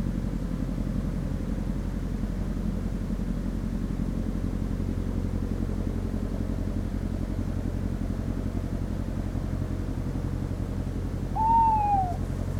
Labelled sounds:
Tawny Owl (Strix aluco)
- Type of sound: song